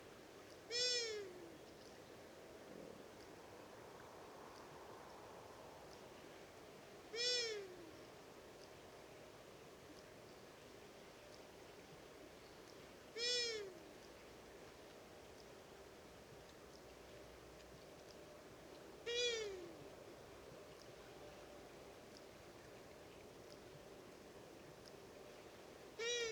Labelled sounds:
Long-eared Owl (Asio otus)
- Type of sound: female and silent flight from male, song
- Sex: female, male
- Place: Villepreux, Yvelines, Île-de-France, France
- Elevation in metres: 80
- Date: 2020-04-01 02:30